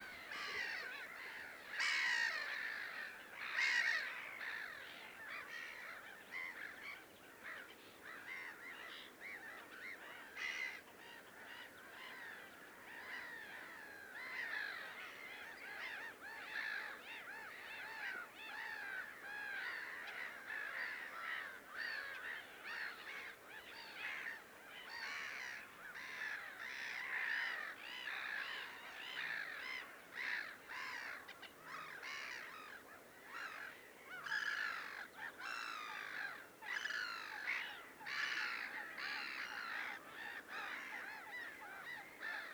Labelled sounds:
Black-headed Gull (Chroicocephalus ridibundus)
- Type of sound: call, flight call
- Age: adult
- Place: Gmina Milicz (near Ruda Sułowska), Milicz County, Lower Silesian Voivodeship, Poland
- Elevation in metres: 90
- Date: 2023-03-19 08:05
- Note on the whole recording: Partially empty fish pond in a large fish pond complex. Flock ca. 200 birds. No edit